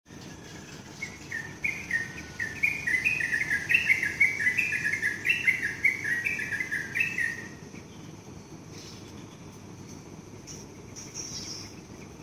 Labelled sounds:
Yellow-vented Bulbul (Pycnonotus goiavier)
- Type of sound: song
- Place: Singapore
- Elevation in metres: 40
- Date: 2014-04-17 07:00
- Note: Bird not seen, however likely to be from adjacent tree which is about 12 - 15m max height. Bright sunny morning, about 26 - 28 deg celcius